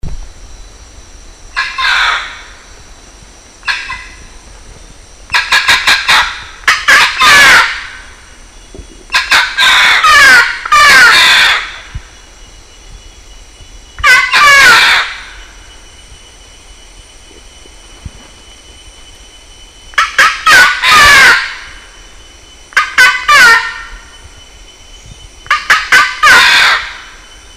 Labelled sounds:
Red-throated Caracara (Ibycter americanus)
- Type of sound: call, song
- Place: Itaituba, Para, Brazil
- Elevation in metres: 70
- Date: 2012-10-08 08:30